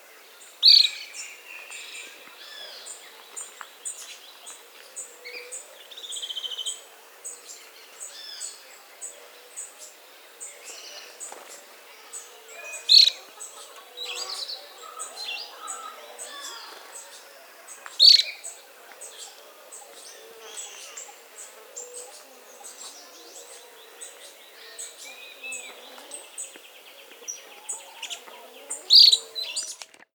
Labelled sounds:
Tropical Pewee (Contopus cinereus)
- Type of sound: call
- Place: Mana Dulce, Cundinamarca, Colombia
- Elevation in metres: 380
- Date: 2020-05-18 06:30